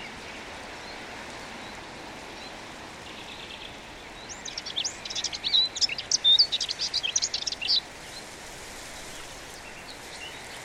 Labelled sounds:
Eastern Subalpine Warbler (Curruca cantillans)
- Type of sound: song